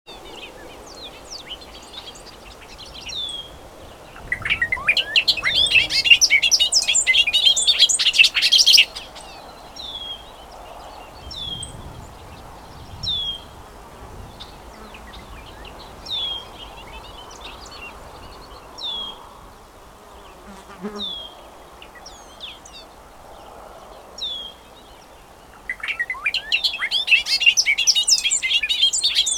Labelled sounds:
Bobolink (Dolichonyx oryzivorus)
- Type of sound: song
- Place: Sackville, Westmorland County, New Brunswick, Canada
- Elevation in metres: 0
- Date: 2017-06-01 15:30